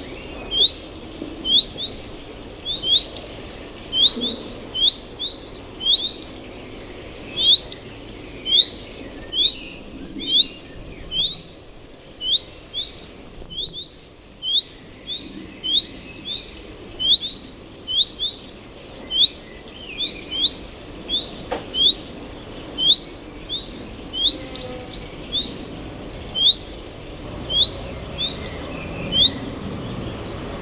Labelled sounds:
Common Redstart (Phoenicurus phoenicurus)
- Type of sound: alarm call